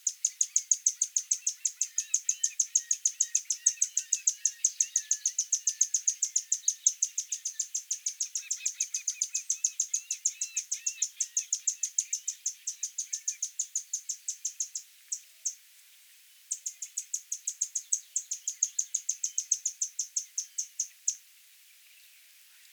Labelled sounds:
Verdin (Auriparus flaviceps)
- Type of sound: call